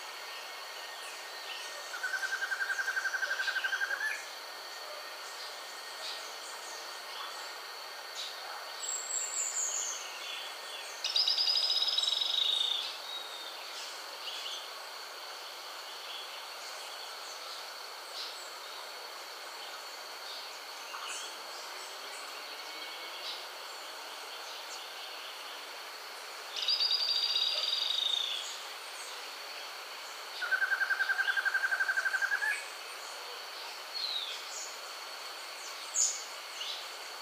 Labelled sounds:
Southern Beardless Tyrannulet (Camptostoma obsoletum)
- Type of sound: song